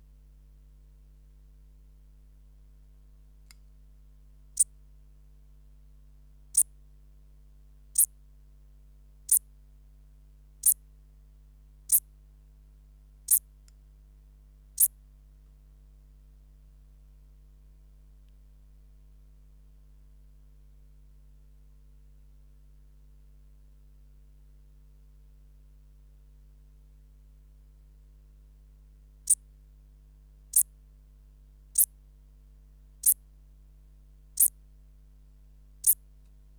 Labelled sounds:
Uvarov's Marbled Bush-cricket (Eupholidoptera uvarovi)
- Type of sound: calling song
- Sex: male
- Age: adult
- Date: 2005-06-15 15:15
- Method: studio recording
- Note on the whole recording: original filename: EUUV0513.wav